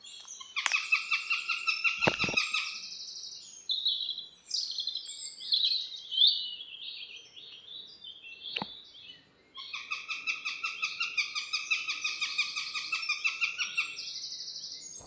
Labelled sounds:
Northern Goshawk (Accipiter gentilis)
- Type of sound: call
- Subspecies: gentilis
- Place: Norderney Flugplatz (near Norderney), Niedersachsen, Germany
- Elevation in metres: 0
- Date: 2018-05-30 12:00